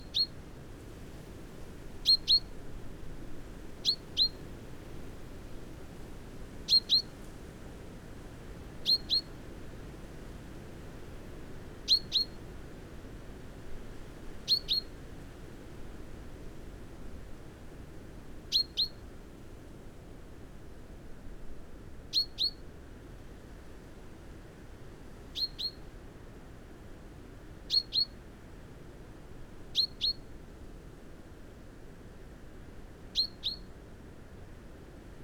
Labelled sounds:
Common Chaffinch (Fringilla coelebs)
- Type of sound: call
- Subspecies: coelebs
- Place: Ryedale District, (near West Lutton), North Yorkshire, England, United Kingdom
- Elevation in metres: 150
- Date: 2020-10-07 07:28